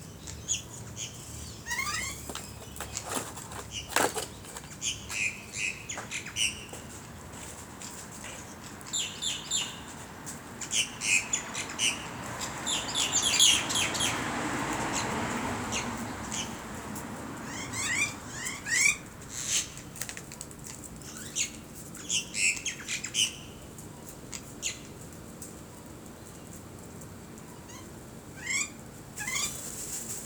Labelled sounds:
Australian White Ibis (Threskiornis molucca)
- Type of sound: call